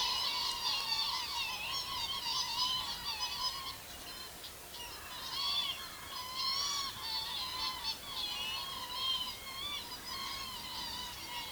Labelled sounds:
Northern Lapwing (Vanellus vanellus)
- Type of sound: call